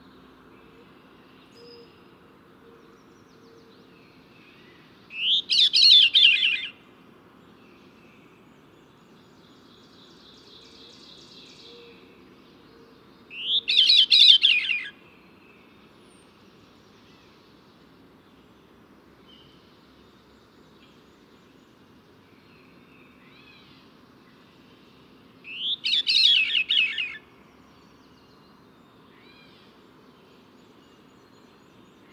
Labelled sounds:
Veery (Catharus fuscescens)
- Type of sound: song